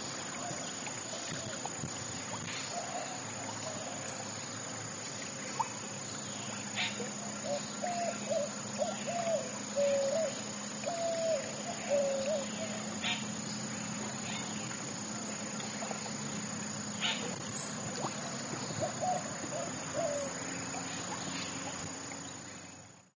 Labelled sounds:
White-winged Dove (Zenaida asiatica)